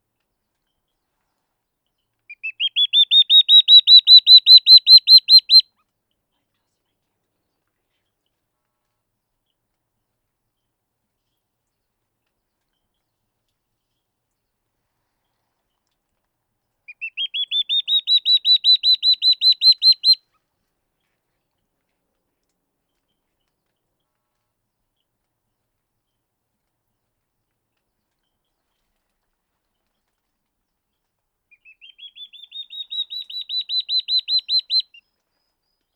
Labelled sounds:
Crescent-faced Antpitta (Grallaricula lineifrons)
- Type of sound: song